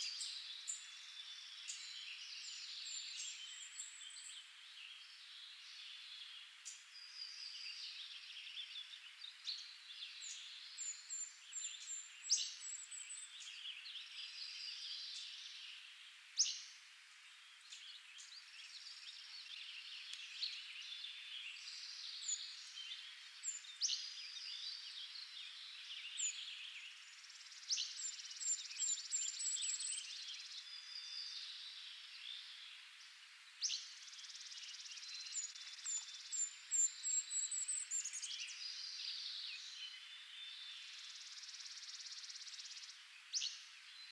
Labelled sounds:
Hammond's Flycatcher (Empidonax hammondii)